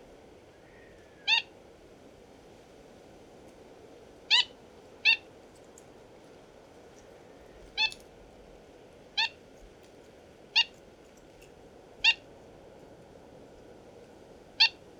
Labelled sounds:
Tuamotu Sandpiper (Prosobonia parvirostris)
- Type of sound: alarm call